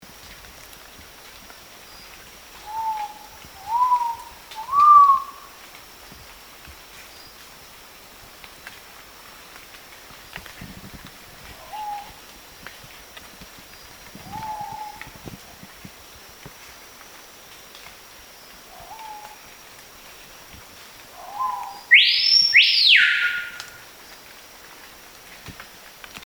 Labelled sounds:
Screaming Piha (Lipaugus vociferans)
- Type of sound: call, song
- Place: Cristalino Jungle Lodge, Alta Floresta, Mato Grosso, Brazil
- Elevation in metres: 260
- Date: 2018-08-05 05:30